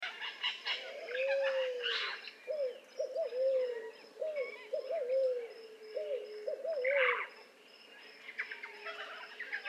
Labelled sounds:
Red-billed Pigeon (Patagioenas flavirostris)
- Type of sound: song
- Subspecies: restricta
- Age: adult
- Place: Cañón Cieneguilla, Alamos, Sonora, MX, Mexico
- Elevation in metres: 500
- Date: 2019-07-25 07:01